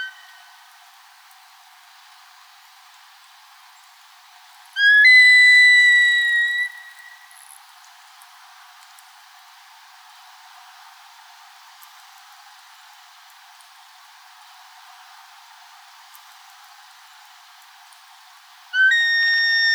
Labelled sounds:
Chaco Eagle (Buteogallus coronatus)
- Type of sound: song